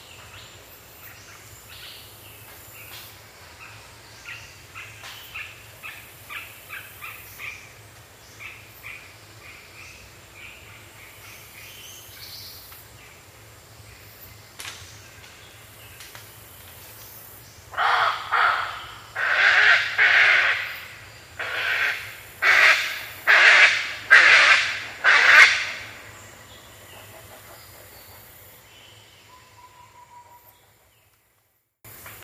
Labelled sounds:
Black Hornbill (Anthracoceros malayanus)
- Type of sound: call